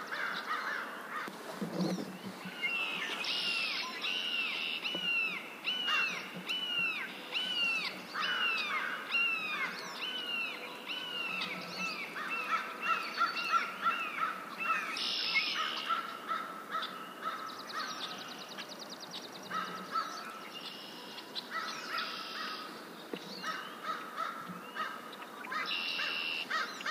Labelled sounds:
Red-shouldered Hawk (Buteo lineatus)
- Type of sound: call